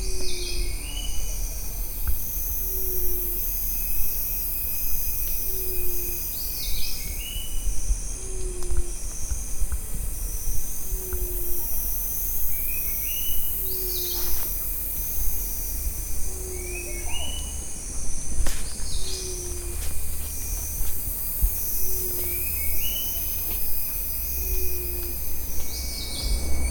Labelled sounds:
Ruddy Quail-Dove (Geotrygon montana)
- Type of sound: song